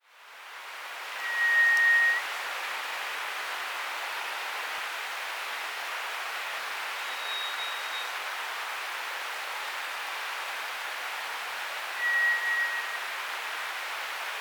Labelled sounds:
White's Thrush (Zoothera aurea)
- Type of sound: song
- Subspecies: aurea
- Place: Ili-Alatau NP, Karasay District, Almaty Province, Kazakhstan
- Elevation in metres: 2400
- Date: 2017-05-16 04:00
- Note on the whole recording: song of two birds; one seems to give high notes and the other low notes. However, this is because of an echoing effect. stream on background